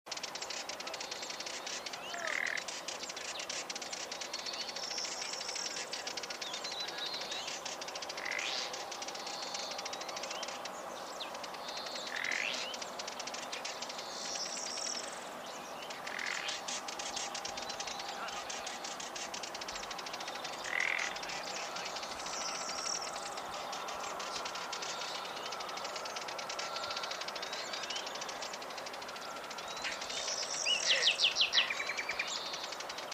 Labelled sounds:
Common Nightingale (Luscinia megarhynchos)
- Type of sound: call, song
- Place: parque del tamarguillo, sevilla, andalucía, Spain
- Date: 2015-05-08
- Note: Dos tipos de llamada, seguramente de alarma, y una frase de canto. Posiblemente el ruiseñor y la curruca cabecinegra estaban alarmados por mi causa. Este parque periurbano es una zona que se ha conseguido restaurar con diversas especies de árboles y vegetación riparia que rodea varias lagunas y el cauce de un arroyo. Las grabaciones a veces son más cortas de lo deseado porque el lugar se encuentra muy cerca del aeropuerto de Sevilla, de hecho se pueden ver los aviones aterrizando y despegando desde este parque, y esto perturba los audios. Actualmente este parque está en peligro debido a que se quiere destruír parte de él para hacer una nueva carretera